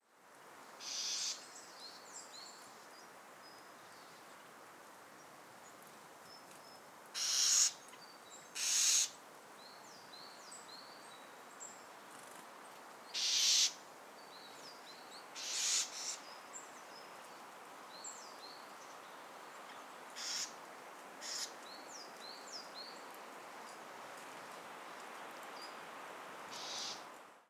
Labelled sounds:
Krüper's Nuthatch (Sitta krueperi)
- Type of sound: alarm call
- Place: Pozantı, Adana, Turkey
- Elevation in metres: 1700
- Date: 2020-12-17 12:30
- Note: High-pass filtered (1000Hz, 6dB). d-100 + em172 stereo clippy